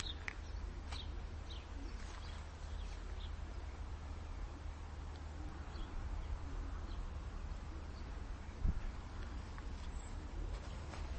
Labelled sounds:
House Sparrow (Passer domesticus)
- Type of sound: call
- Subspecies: domesticus
- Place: Kęty Wyszyńskiego (near Kęty), Powiat oświęcimski, Małopolskie, Poland
- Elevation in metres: 280
- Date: 2022-02-04 13:45